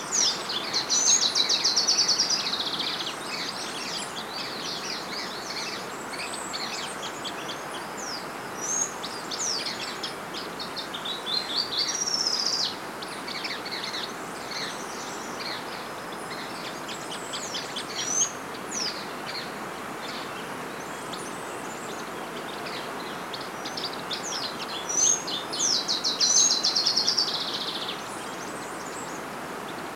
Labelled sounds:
Black-crested Warbler (Myiothlypis nigrocristata)
- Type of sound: song